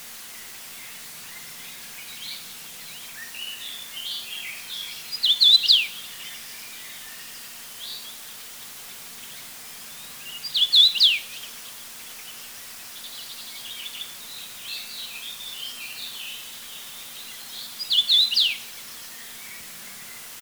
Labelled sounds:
Common Rosefinch (Carpodacus erythrinus)
- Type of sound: song